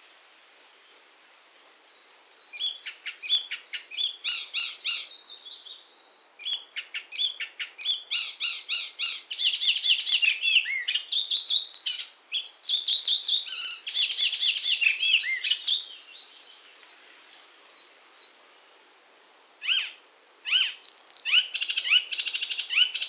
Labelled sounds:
Icterine Warbler (Hippolais icterina)